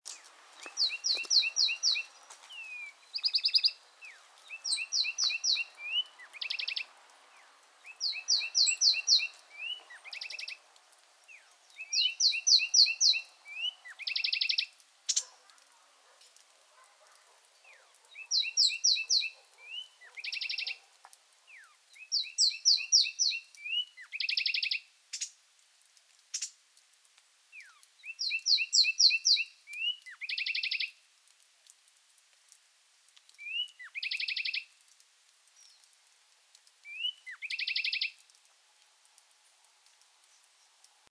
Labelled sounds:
Fulvous Wren (Cinnycerthia fulva)
- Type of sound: call, song
- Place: near Chuspipata, La Paz, Bolivia
- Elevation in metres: 2900
- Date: 2012-09-21 08:00
- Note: Song in response to playback from a pair (same as in XC124020) along steep slope along road. One bird had a rather whitish face with a dark line from the eye back, the other had more typical buffy face with dark eyeline. Perched about 2m up in very dense Chusquea and treeferns